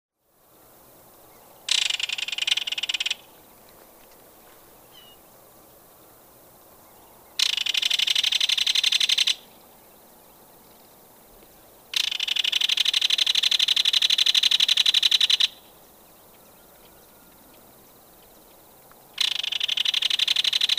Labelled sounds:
Belted Kingfisher (Megaceryle alcyon)
- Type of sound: call, flight call
- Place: River Lakes Conservation Area near Viera, Brevard Co, Florida, United States
- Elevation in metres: 0
- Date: 2018-12-18 06:53
- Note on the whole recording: two over canal, flights near end of recording